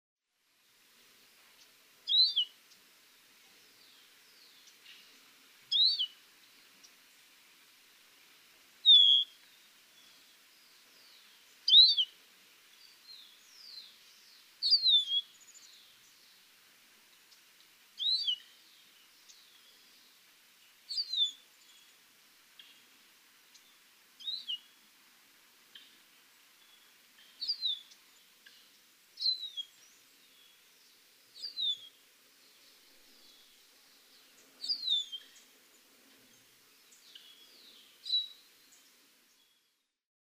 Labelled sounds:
Lesser Goldfinch (Spinus psaltria)
- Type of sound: call
- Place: San Antonio area, Perija, Cesar, Colombia
- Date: 2021-11-09 13:30